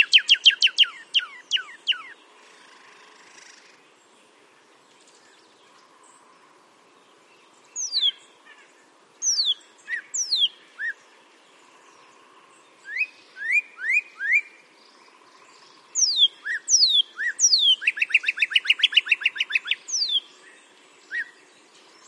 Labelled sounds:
Northern Cardinal (Cardinalis cardinalis)
- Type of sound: song